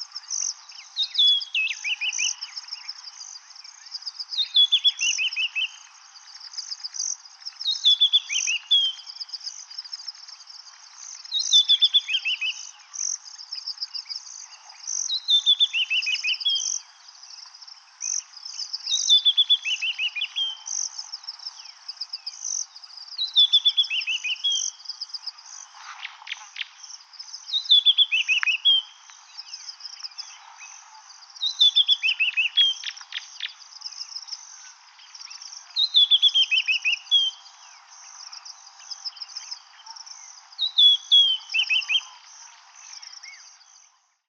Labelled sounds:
White-browed Scrub Robin (Cercotrichas leucophrys)
- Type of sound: song